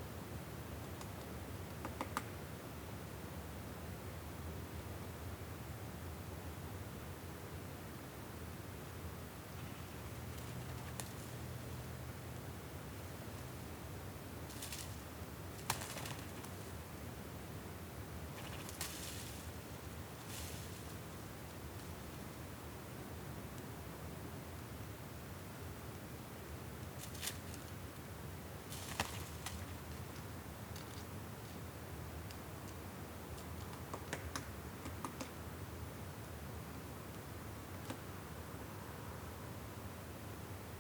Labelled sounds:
Great Spotted Woodpecker (Dendrocopos major)
- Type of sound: foraging sound